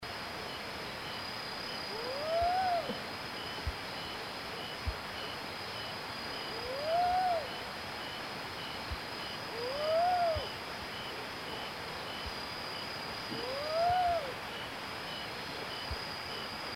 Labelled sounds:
Mottled Owl (Strix virgata)
- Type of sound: song
- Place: Brazil Cabeça de Boi - Minas Gerais, Brazil
- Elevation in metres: 690
- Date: 2007-05-05 19:30